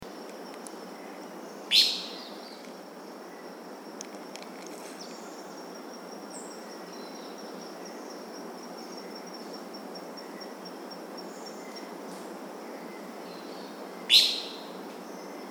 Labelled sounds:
Pale-browed Treehunter (Cichlocolaptes leucophrus)
- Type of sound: call
- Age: adult
- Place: Reserva Biológica do Tinguá, Nova Iguaçu, RJ, Brazil
- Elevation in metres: 500
- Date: 2020-11-07 09:00